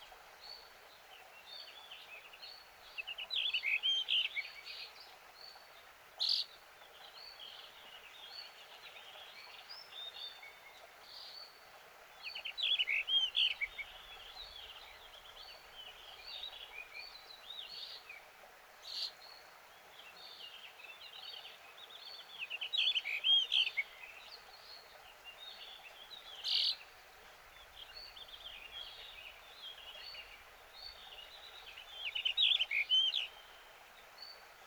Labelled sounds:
Blue Rock Thrush (Monticola solitarius)